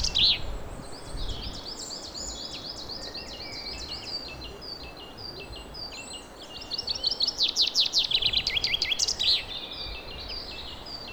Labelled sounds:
Common Chaffinch (Fringilla coelebs)